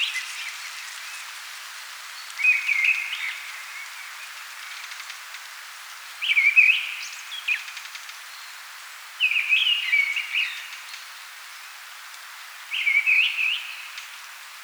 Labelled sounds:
Mistle Thrush (Turdus viscivorus)
- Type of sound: song